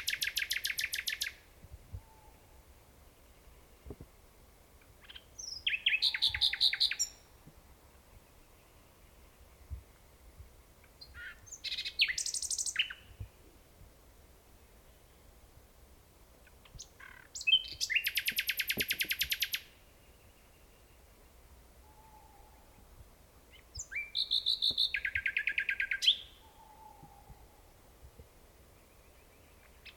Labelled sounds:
Common Nightingale (Luscinia megarhynchos)
- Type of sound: song